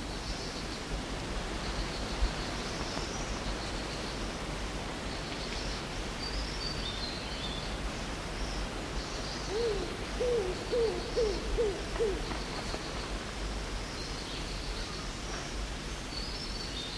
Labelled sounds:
Pink-headed Imperial Pigeon (Ducula rosacea)
- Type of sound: song